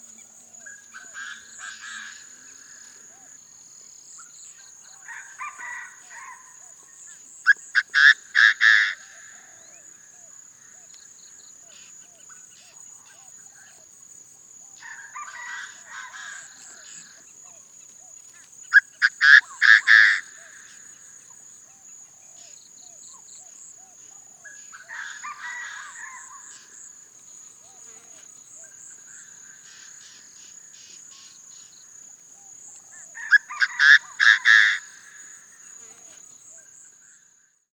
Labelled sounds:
Chinese Francolin (Francolinus pintadeanus)
- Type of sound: song